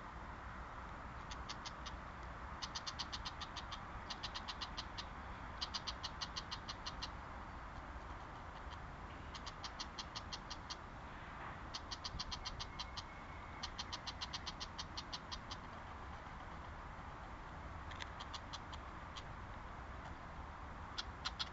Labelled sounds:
Red-backed Shrike (Lanius collurio)
- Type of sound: alarm call